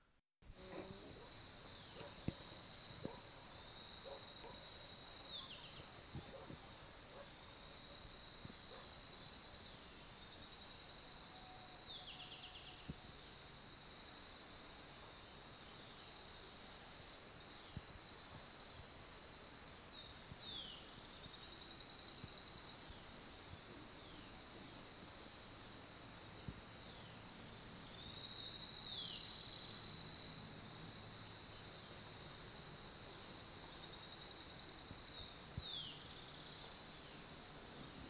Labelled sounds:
Buff-tailed Coronet (Boissonneaua flavescens)
- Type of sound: call
- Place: Cuchillas de Santa Barbara, Fute, Soacha, Cundinamarca, Colombia
- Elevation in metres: 2600